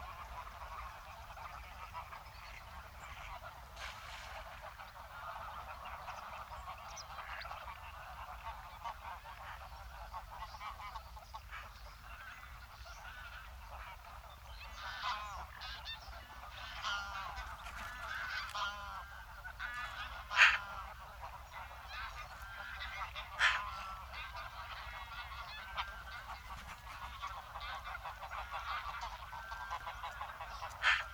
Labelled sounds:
Greylag Goose (Anser anser)